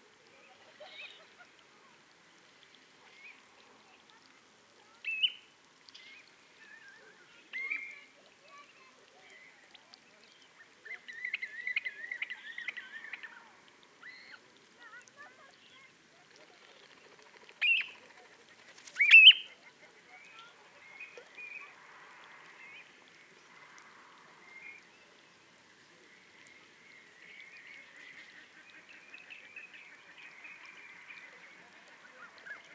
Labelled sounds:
Common Ringed Plover (Charadrius hiaticula)